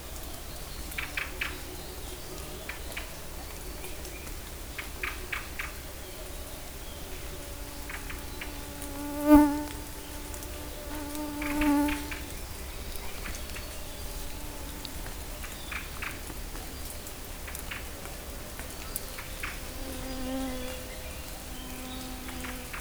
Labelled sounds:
Grey-backed Thrush (Turdus hortulorum)
- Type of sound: alarm call